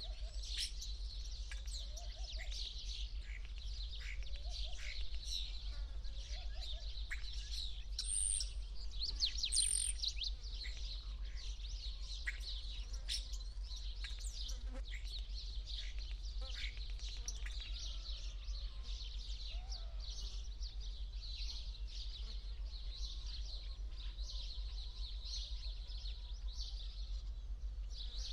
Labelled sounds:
Spotless Starling (Sturnus unicolor)